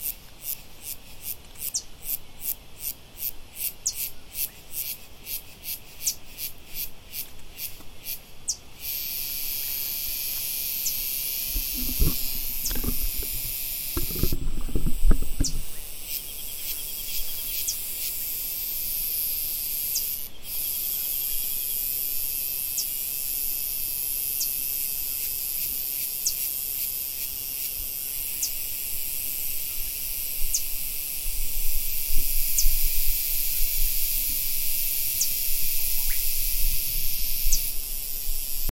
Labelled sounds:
Green Honeycreeper (Chlorophanes spiza)
- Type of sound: song